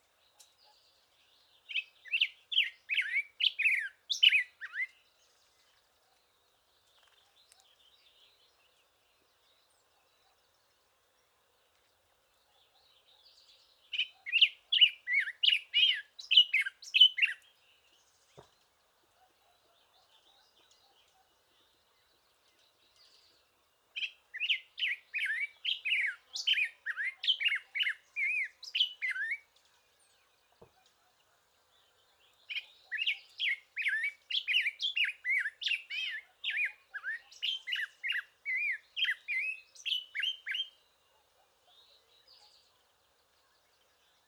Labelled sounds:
Black-headed Grosbeak (Pheucticus melanocephalus)
- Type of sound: song